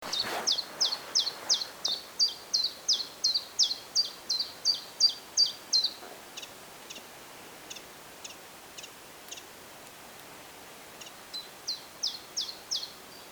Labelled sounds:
Common Chiffchaff (Phylloscopus collybita)
- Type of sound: song
- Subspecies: abietinus
- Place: Malyi Ermuchash, Kilemarskiy Rayon, Mari El Republic, Russian Federation
- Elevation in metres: 90
- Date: 2023-06-25 09:30